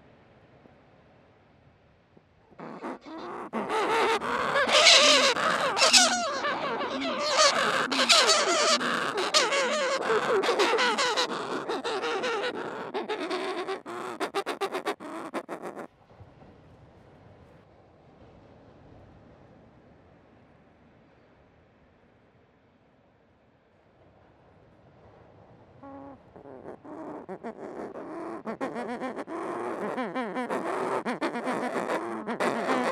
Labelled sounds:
Short-tailed Shearwater (Ardenna tenuirostris)
- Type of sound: song